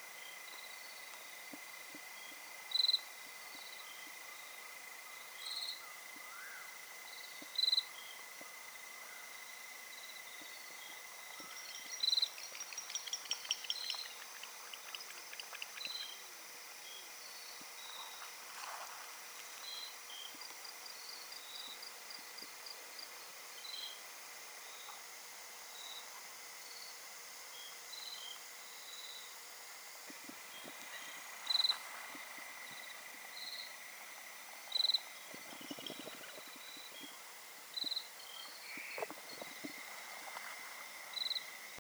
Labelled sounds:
American Barn Owl (Tyto furcata)
- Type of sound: call